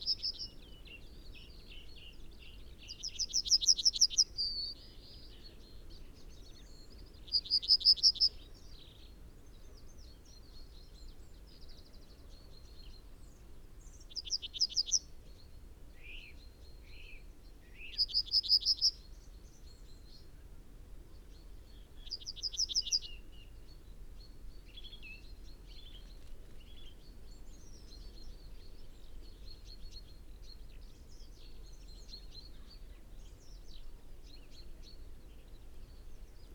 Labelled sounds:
Yellowhammer (Emberiza citrinella)
- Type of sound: song